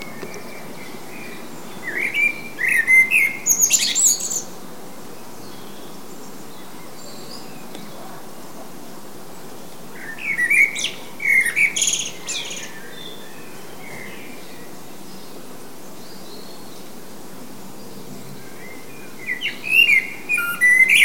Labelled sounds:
Common Blackbird (Turdus merula)
- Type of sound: song
- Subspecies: merula
- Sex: male
- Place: Norwich, Norfolk, England, United Kingdom
- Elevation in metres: 10
- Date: 2018-06-01 20:30